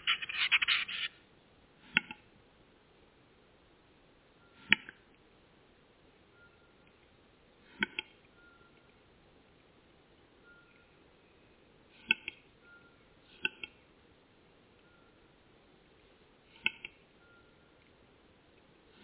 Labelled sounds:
Western Capercaillie (Tetrao urogallus)
- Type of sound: song